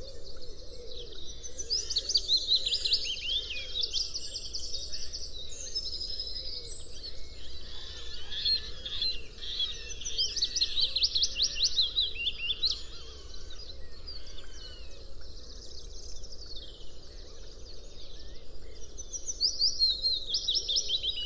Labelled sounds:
Willow Warbler (Phylloscopus trochilus)
- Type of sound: song